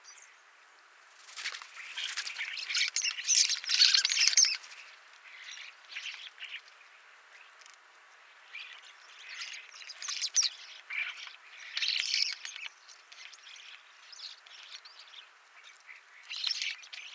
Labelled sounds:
Common Starling (Sturnus vulgaris)